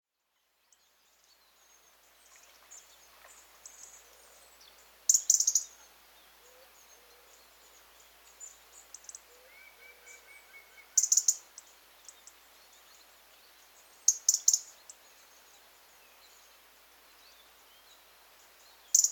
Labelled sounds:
European Robin (Erithacus rubecula)
- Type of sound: call
- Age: adult
- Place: Valle del Guadiato (near Villaviciosa de Córdoba), Córdoba, Andalucía, Spain
- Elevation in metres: 320
- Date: 2023-11-21
- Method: in the hand